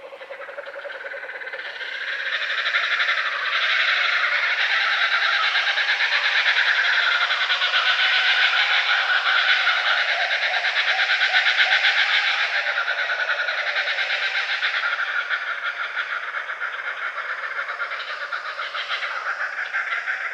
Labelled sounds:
Laughing Kookaburra (Dacelo novaeguineae)
- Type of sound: song